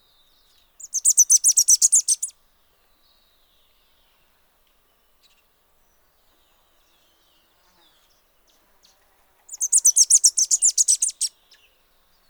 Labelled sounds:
Tamarugo Conebill (Conirostrum tamarugense)
- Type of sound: song